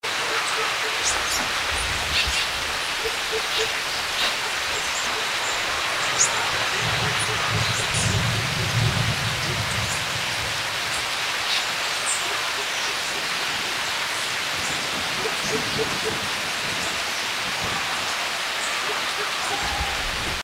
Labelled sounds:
Lesson's Motmot (Momotus lessonii)
- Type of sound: call
- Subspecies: lessonii
- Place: Costa Rica Estación Biológica Las Cruces, San Vito de Coto Brus, Puntarenas, Costa Rica
- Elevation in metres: 1500
- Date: 2012-07-05